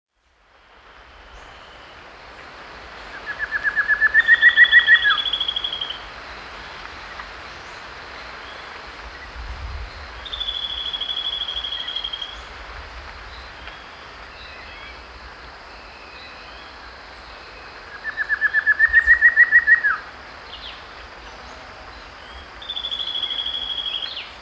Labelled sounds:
Rusty-breasted Antpitta (Grallaricula ferrugineipectus)
- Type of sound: song
- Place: Sierra de San Luis, Venezuela
- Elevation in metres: 1500
- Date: 2006-11-01 9:00